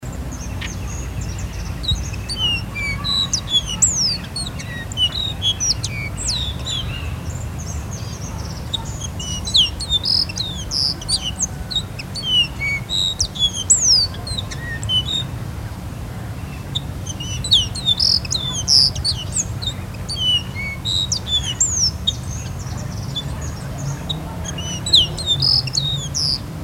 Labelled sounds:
Greyish Baywing (Agelaioides badius)
- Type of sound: song
- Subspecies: bolivianus
- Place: Jujuy: PN Calilegua (headquarters), Argentina
- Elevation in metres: 480
- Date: 2017-03-02 18:10
- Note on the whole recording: Single bird on wire, pumping and circling tail while singing